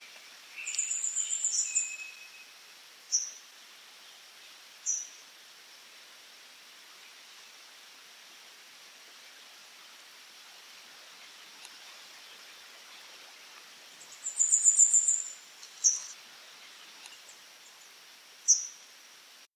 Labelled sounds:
Black-breasted Myzomela (Myzomela vulnerata)
- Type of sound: call, song
- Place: Melihara, near Los Palos, East Timor
- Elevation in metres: 420
- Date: 2005-05-14